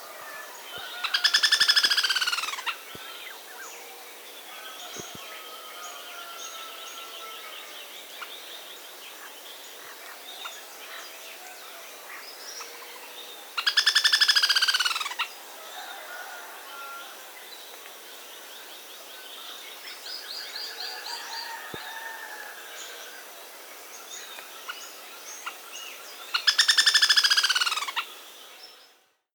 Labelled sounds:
Sepia-capped Flycatcher (Leptopogon amaurocephalus)
- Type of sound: song
- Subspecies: diversus
- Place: Mana Dulce, Cundinamarca, Colombia
- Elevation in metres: 380
- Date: 2020-05-20 05:45